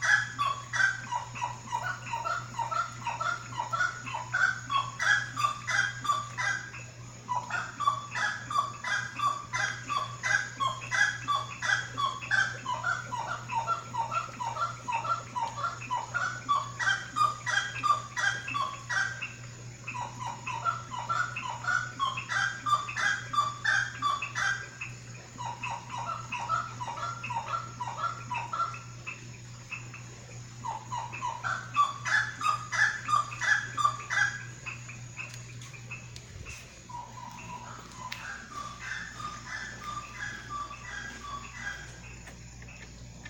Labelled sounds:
Grey-cowled Wood Rail (Aramides cajaneus)
- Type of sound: song